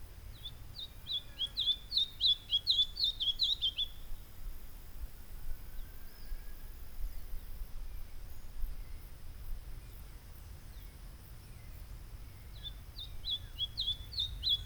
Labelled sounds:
Olive-crowned Yellowthroat (Geothlypis semiflava)
- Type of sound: song
- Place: Fortuna Forest Reserve, Chiriquí, Panama
- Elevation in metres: 1000
- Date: 2017-05-01 09:32